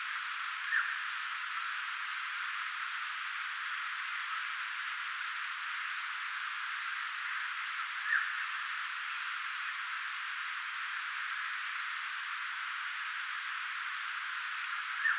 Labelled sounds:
Green-headed Oriole (Oriolus chlorocephalus)
- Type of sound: call
- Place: Mafuta_camp_site_forest_edge_near_Mafuta_village_South_Ukingu_(aka_Nguru)_Tanzania, Tanzania
- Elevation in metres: 603
- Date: 2021-08-12 11:17